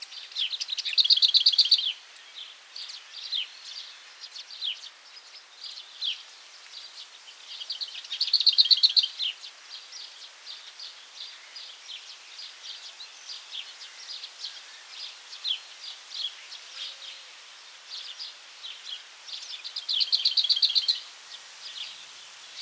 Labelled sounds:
Lesser Whitethroat (Curruca curruca)
- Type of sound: song
- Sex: male
- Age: adult
- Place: Stützkow, Germany
- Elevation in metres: 20
- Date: 2021-06-16 13:16
- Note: In a Stützkow garden